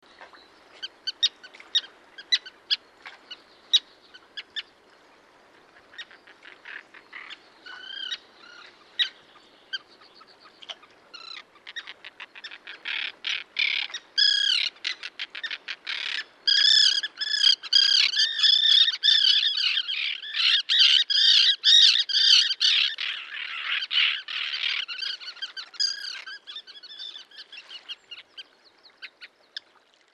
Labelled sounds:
Common Tern (Sterna hirundo)
- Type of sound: colony
- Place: Kyläsaari, Meri-Pori, Finland
- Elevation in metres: 0
- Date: 2000-06-05 05:00